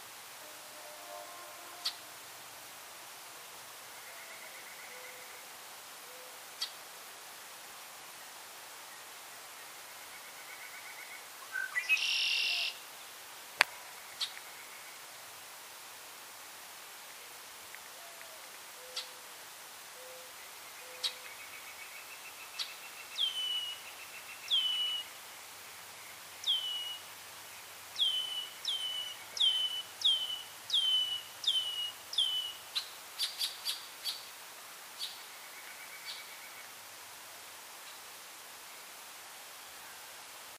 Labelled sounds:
Red-winged Blackbird (Agelaius phoeniceus)